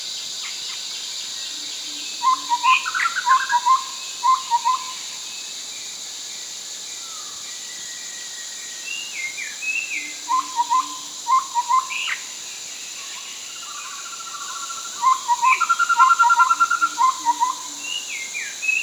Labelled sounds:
Chestnut-rumped Babbler (Stachyris maculata)
- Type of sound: call, song
- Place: Gomantong Caves, Kinabatangan, Sabah, Malaysia
- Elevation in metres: 30
- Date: 1982-12-12 09:00
- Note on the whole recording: Excited party of 4 birds, in middle storey of old secondary forest along overgrown forest track